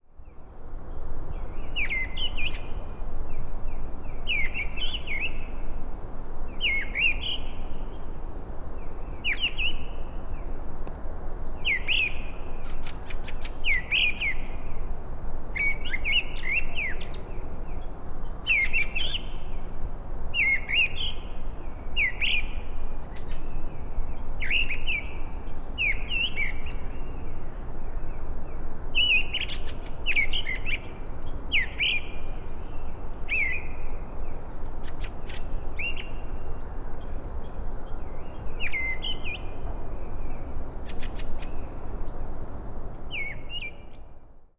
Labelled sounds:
Mistle Thrush (Turdus viscivorus)
- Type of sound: song
- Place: Bludesch, Bludenz, Vorarlberg, Austria
- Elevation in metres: 550
- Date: 2023-01-17 10:00
- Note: recording not modified, normalized -3db SNR (ISO/ITU): -33,29 db ... Quality B